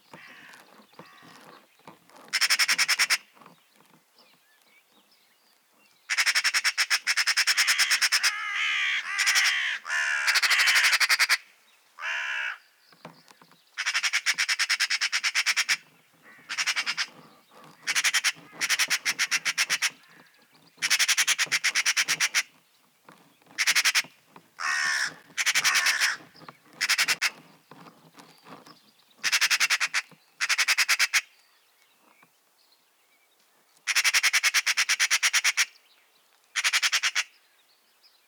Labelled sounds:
Carrion Crow (Corvus corone)
- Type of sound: call